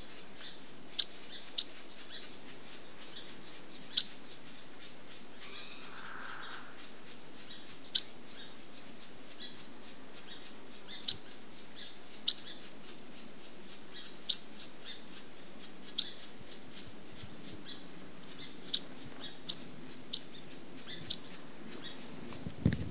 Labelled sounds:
Audubon's Warbler (Setophaga auduboni)
- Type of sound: call